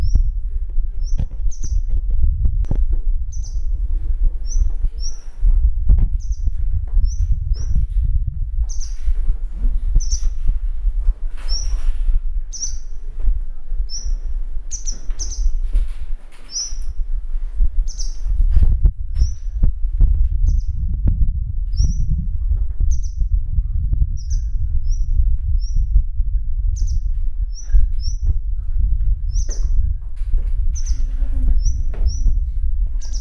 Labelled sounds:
Grey Wagtail (Motacilla cinerea)
- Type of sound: call
- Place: Prosiek, Liptovský Mikuláš District, Žilina Region, Slovakia
- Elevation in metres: 750
- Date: 2014-07-16 12:00